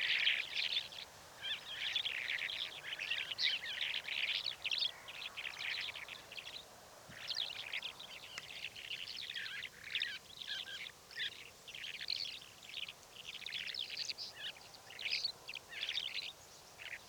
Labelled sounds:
Calandra Lark (Melanocorypha calandra)